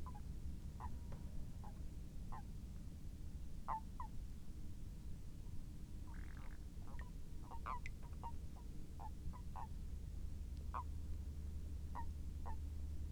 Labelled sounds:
Common Toad (Bufo bufo)
- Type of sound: advertisement call